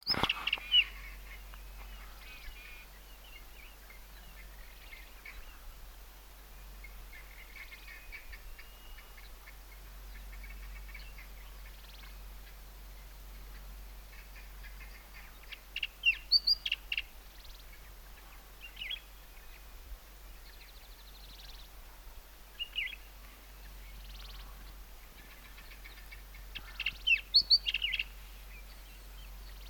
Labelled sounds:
Chestnut-vented Warbler (Curruca subcoerulea)
- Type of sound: call
- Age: adult
- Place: Sandymountpark area, Fauresmith, Free State, South Africa
- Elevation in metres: 1300
- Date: 2022-09-16 08:00